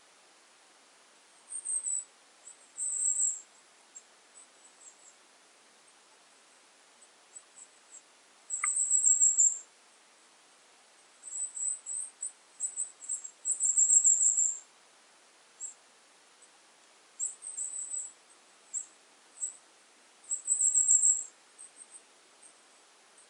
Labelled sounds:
Goldcrest (Regulus regulus)
- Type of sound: call